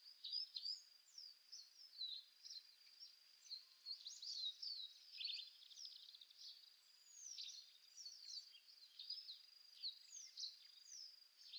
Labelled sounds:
Chinese Penduline Tit (Remiz consobrinus)
- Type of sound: song